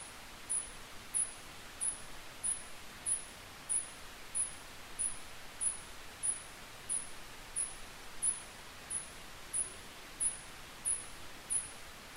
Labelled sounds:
Speckled Hummingbird (Adelomyia melanogenys)